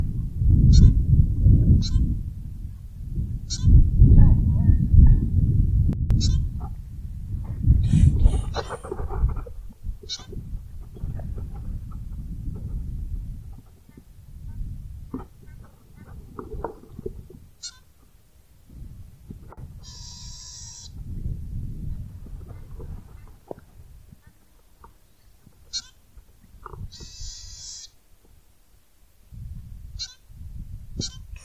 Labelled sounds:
Trumpeter Finch (Bucanetes githagineus)
- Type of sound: call
- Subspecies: zedlitzi
- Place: Tinghir Province, Drâa-Tafilalet, Morocco
- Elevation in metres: 1500
- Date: 2018-11-07 14:00